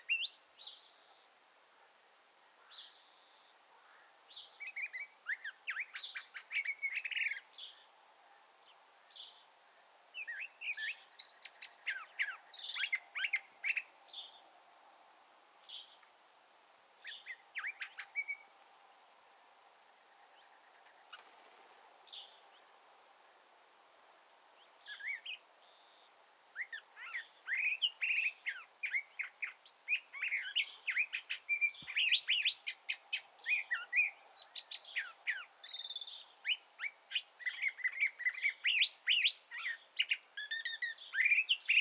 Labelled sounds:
Curve-billed Thrasher (Toxostoma curvirostre)
- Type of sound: song